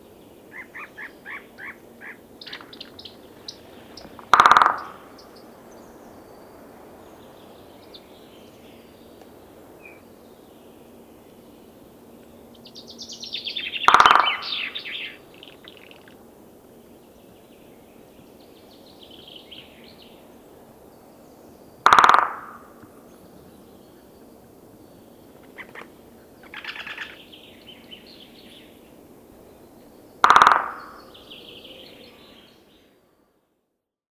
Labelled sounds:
Great Spotted Woodpecker (Dendrocopos major)
- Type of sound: drumming